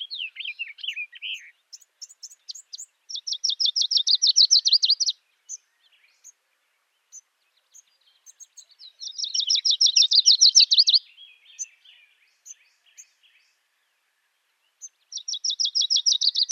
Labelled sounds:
Lucy's Warbler (Leiothlypis luciae)